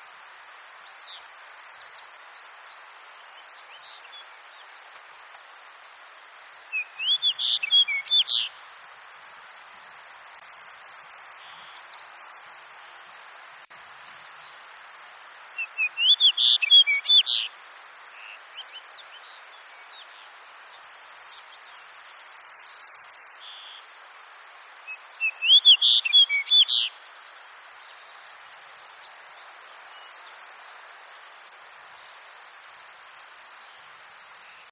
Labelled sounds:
Red Fox Sparrow (Passerella iliaca)
- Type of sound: song